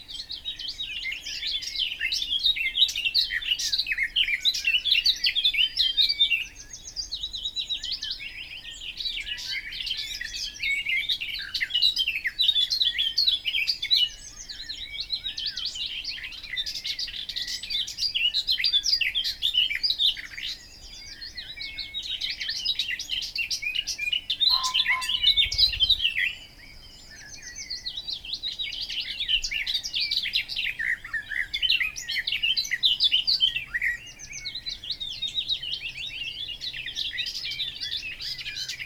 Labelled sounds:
Garden Warbler (Sylvia borin)
- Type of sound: song